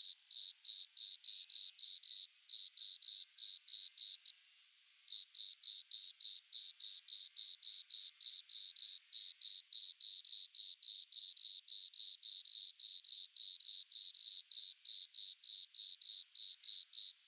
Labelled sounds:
Eumodicogryllus bordigalensis
- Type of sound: calling song